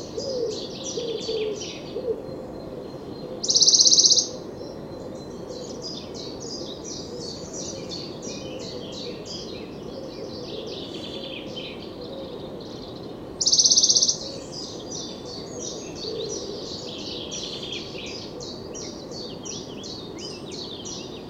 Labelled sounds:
Western Bonelli's Warbler (Phylloscopus bonelli)
- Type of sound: song